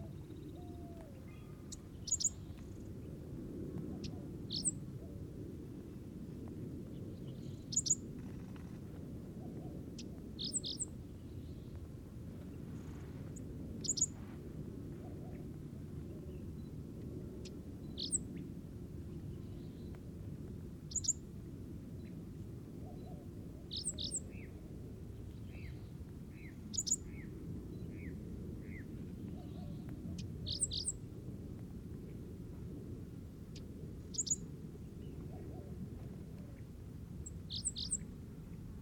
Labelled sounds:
Five-striped Sparrow (Amphispizopsis quinquestriata)